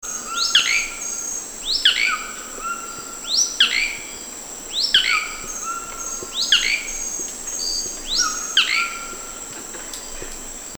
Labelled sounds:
Blue-crowned Manakin (Lepidothrix coronata)
- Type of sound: canto/chamado
- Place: Mutum - Transecto 7 - ME, Porto Velho-RO, Rondônia, Brazil
- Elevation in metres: 240
- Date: 2015-10-26 07:05
- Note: habitat:Amazônia - Terra Firme; recorder:Sony PCM-M10; microphone:Sennheiser ME-066; volume setting:7.; weather:Nublado